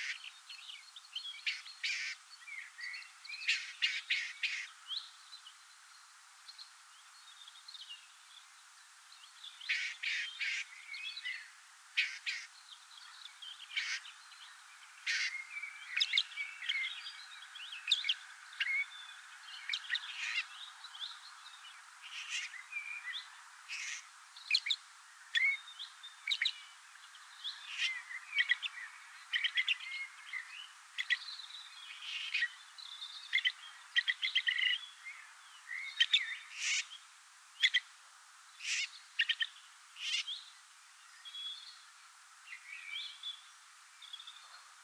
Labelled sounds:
Great Grey Shrike (Lanius excubitor)